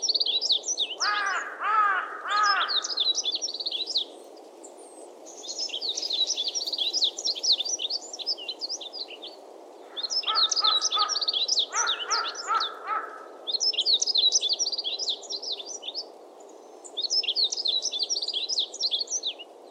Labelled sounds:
Yellow-throated Bunting (Emberiza elegans)